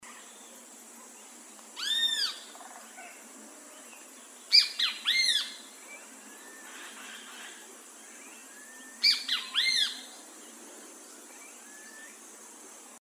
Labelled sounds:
Great Kiskadee (Pitangus sulphuratus)
- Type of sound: call, song, subsong
- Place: Finca San Jorge, Morelia/Caquetá, Colombia
- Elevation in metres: 240
- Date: 2020-10-04 08:30